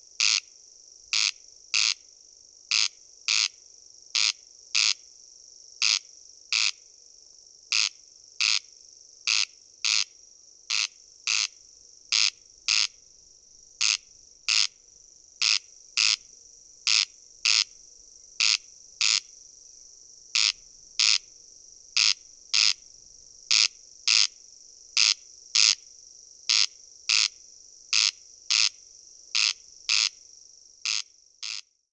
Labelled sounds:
Corn Crake (Crex crex)
- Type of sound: song